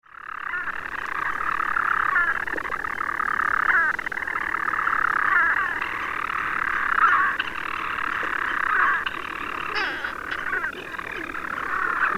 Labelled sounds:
European Storm Petrel (Hydrobates pelagicus)
- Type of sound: song
- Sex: female, male
- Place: Skokholm Island, Pembrokeshire, Wales, United Kingdom
- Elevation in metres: 30
- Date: 2016-05-16 23:30
- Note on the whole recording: recorded less than 1 meter away nest in a crevice of a low wall